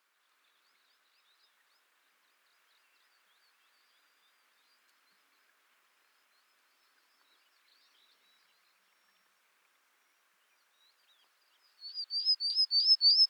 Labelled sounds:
Rosy Pipit (Anthus roseatus)
- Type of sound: song